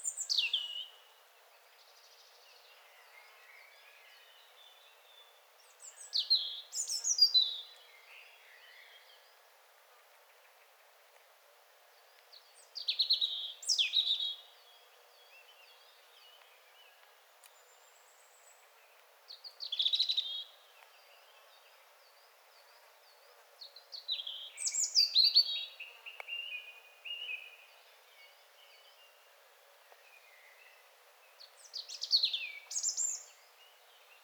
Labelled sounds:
European Robin (Erithacus rubecula)
- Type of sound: song